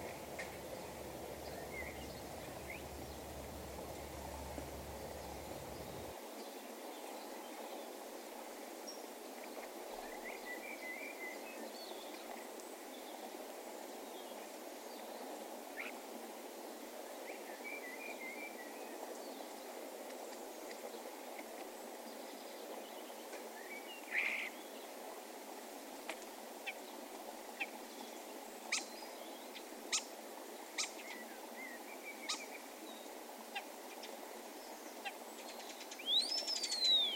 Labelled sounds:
Common Starling (Sturnus vulgaris)